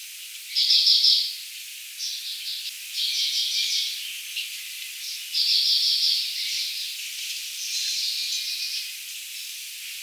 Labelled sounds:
Nepal Fulvetta (Alcippe nipalensis)
- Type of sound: call
- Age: adult
- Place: Lower Dibang Valley (near 6 K.M. Point), East Division, Arunachal Pradesh, India
- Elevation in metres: 800
- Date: 2024-02-09 05:30